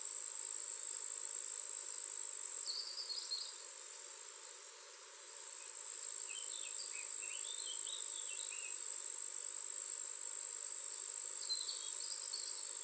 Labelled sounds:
European Robin (Erithacus rubecula)
- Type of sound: song